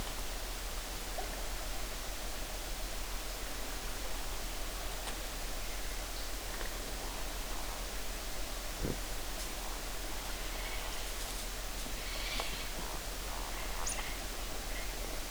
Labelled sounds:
Eurasian Woodcock (Scolopax rusticola)
- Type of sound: call, flight call, Display
- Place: Lauksletta, Mjelde, Tromsø, Troms, Norway
- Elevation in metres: 25
- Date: 2023-05-03 21:00